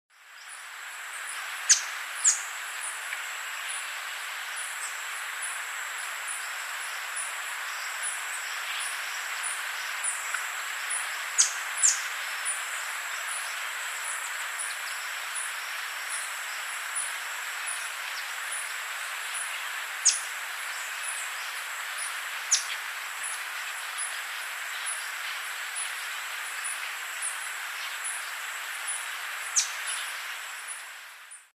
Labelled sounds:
Yellow-green Tanager (Bangsia flavovirens)
- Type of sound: call, calls
- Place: Esmeraldas: Lita-San Lorenzo road W of Alto Tambo, Ecuador
- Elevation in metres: 545
- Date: 2001-06-13 11:30